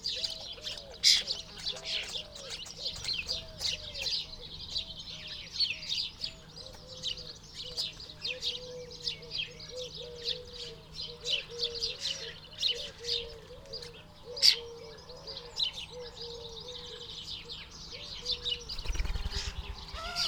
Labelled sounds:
Common Starling (Sturnus vulgaris)